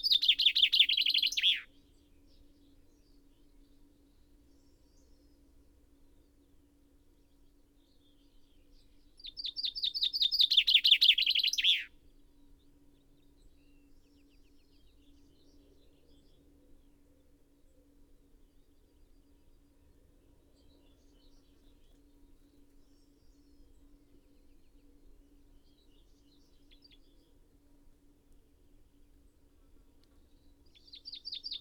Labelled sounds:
Common Chaffinch (Fringilla coelebs)
- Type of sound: song